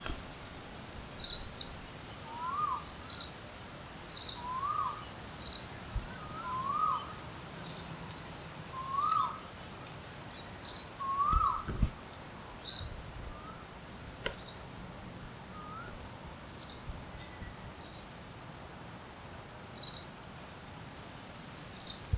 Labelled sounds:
Two-barred Warbler (Phylloscopus plumbeitarsus)
- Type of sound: call
- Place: Nakhon Pathom, Amphoe Mueang Nakhon Pathom, Chang Wat Nakhon Pathom, Thailand
- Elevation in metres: 10
- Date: 2022-01-21 09:30